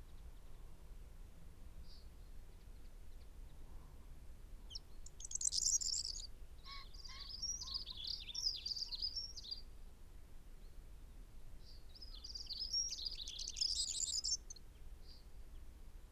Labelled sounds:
Corn Bunting (Emberiza calandra)
- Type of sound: song